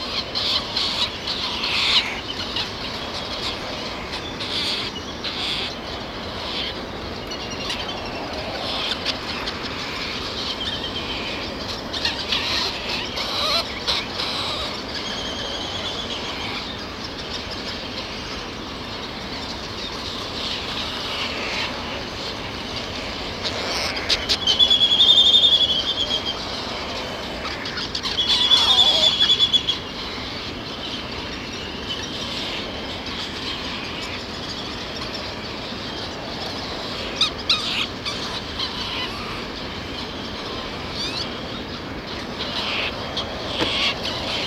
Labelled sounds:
Bonin Petrel (Pterodroma hypoleuca)